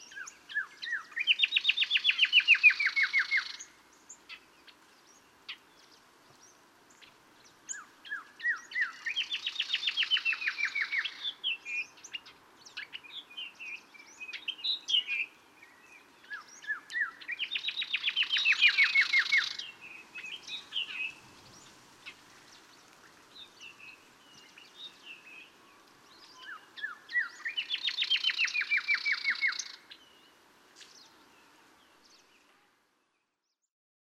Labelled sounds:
Abyssinian Catbird (Sylvia galinieri)
- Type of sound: song